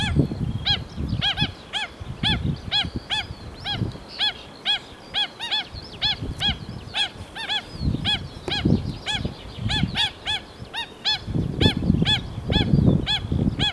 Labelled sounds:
Pied Stilt (Himantopus leucocephalus)
- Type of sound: call
- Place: Waikanae, Kapiti Coast District, Wellington, New Zealand
- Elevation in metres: 0
- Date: 2015-12-12 14:30